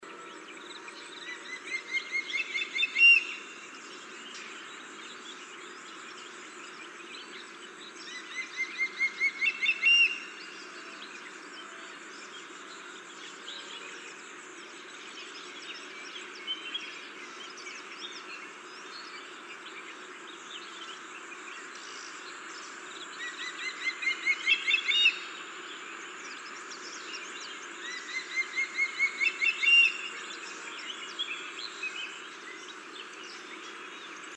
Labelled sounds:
Changeable Hawk-Eagle (Nisaetus cirrhatus)
- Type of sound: call
- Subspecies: cirrhatus
- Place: Maem, North Goa, Goa, India
- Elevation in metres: 30
- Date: 2003-12-05 07:00
- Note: Juvenile calling from treetop